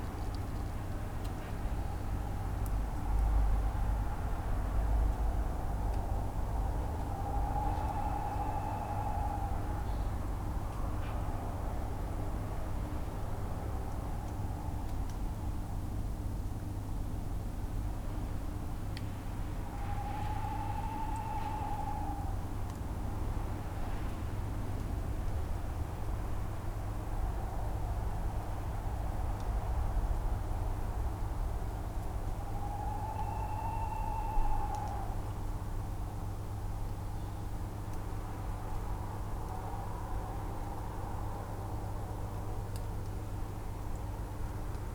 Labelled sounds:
Tawny Owl (Strix aluco)
- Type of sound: call